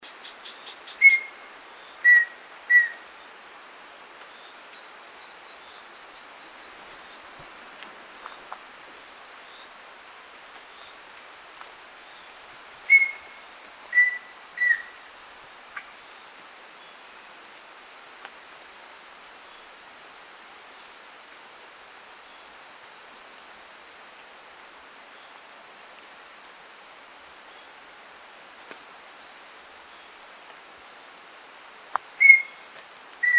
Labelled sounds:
Black-faced Antthrush (Formicarius analis)
- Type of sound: song
- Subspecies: hoffmanni
- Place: Las Esquinas Rainforest Lodge, Puntarenas, Costa Rica
- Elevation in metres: 100
- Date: 2012-07-05
- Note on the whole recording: three note song